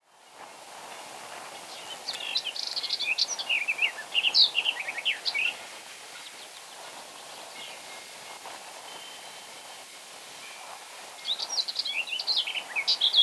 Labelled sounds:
Garden Warbler (Sylvia borin)
- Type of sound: song
- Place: Alpe Portla, Vorarlberg, Austria
- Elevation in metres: 1800
- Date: 2021-06-28 10:00